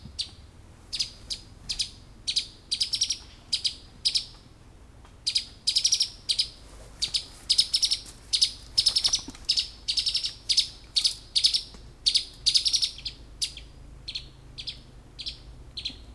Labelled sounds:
Orange-bellied Leafbird (Chloropsis hardwickii)
- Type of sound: call
- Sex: female
- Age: adult
- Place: บ้านขุนกลาง (near Ban Luang), Chom Thong District, Chiang Mai, Thailand
- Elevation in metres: 1300
- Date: 2023-12-17 15:51